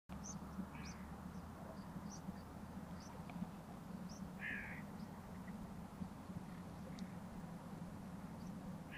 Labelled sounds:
Water Pipit (Anthus spinoletta)
- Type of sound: flight call
- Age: adult
- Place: Storkower Salzwiesen (near Storkow (Mark)), Brandenburg, Germany
- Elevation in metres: 40
- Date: 2019-10-31 09:27